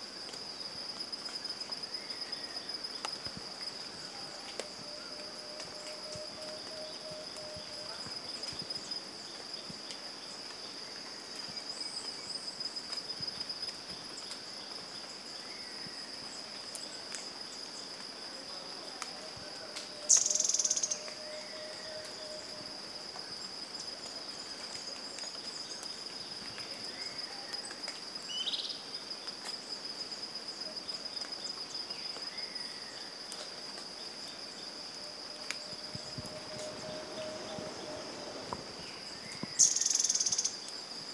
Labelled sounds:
Cinnamon Flycatcher (Pyrrhomyias cinnamomeus)
- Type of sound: song